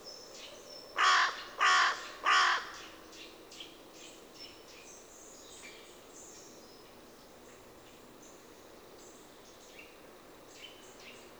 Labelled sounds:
Carrion Crow (Corvus corone)
- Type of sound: call
- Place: Galez, Hautes-Pyrénées, Occitanie, France
- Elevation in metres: 460
- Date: 2022-09-02 09:30